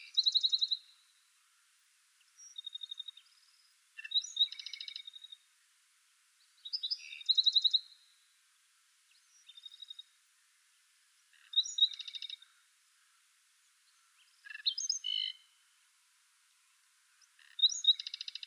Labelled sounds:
Black-throated Sparrow (Amphispiza bilineata)
- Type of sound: song